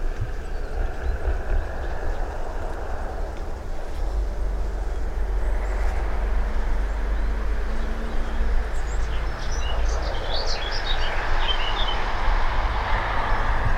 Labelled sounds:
Common Whitethroat (Curruca communis)
- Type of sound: begging call